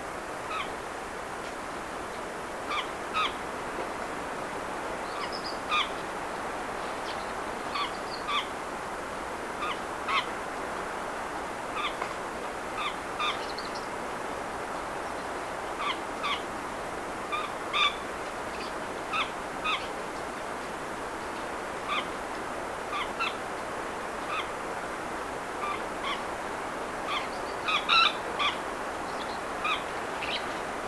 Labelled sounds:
Fuertes's Parrot (Hapalopsittaca fuertesi)
- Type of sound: call